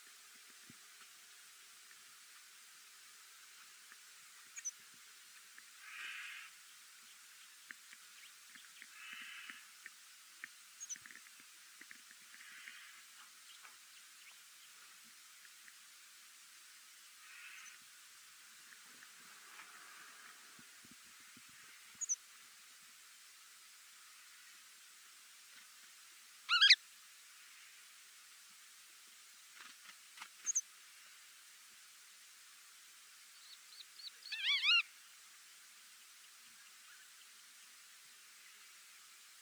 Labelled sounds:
Cape Bunting (Emberiza capensis)